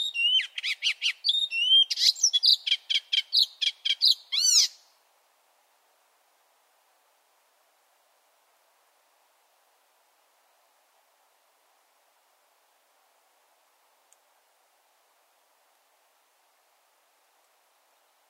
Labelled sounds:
Icterine Warbler (Hippolais icterina)
- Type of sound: song